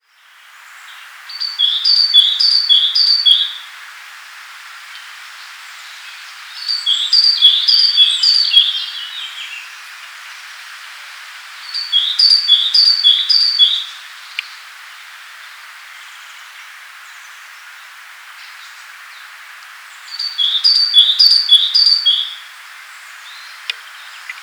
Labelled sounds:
Great Tit (Parus major)
- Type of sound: song
- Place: Ioannina (near Chionades), Epirus, Decentralized Administration of Epirus and Western Macedonia, Greece
- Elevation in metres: 1100
- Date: 2016-06-04 20:10